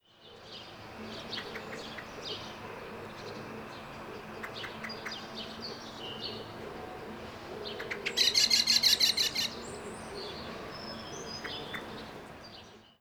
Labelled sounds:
Common Blackbird (Turdus merula)
- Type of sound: alarm call
- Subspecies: azorensis
- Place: São José (near Ponta Delgada), Ponta Delgada, Azores, Portugal
- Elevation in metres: 40
- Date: 2015-07-01 10:00
- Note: In a city park